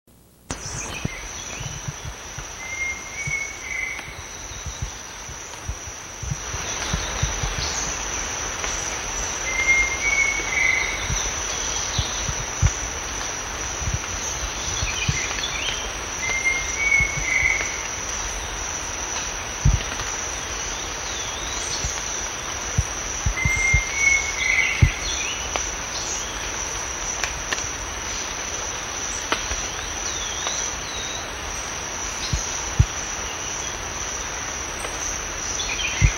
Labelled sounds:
Pheasant Cuckoo (Dromococcyx phasianellus)
- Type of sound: song
- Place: PMB forest, SW of Itubera, Bahia, Brazil
- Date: 2001-07-15 8:02